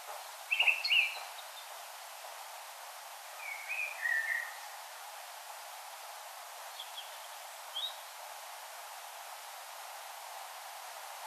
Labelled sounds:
Song Thrush (Turdus philomelos)
- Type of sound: song